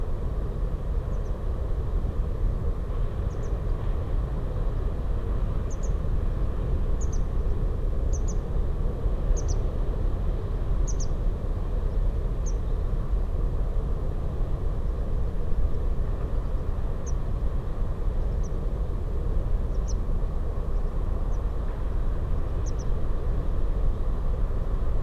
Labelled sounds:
Grey Wagtail (Motacilla cinerea)
- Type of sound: flight call
- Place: Kilnsea, East Riding of Yorkshire, England, United Kingdom
- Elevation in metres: 0
- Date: 2021-09-16 06:37
- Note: Flying south over the Warren in a force 2-3 west wind and clear skies Amplified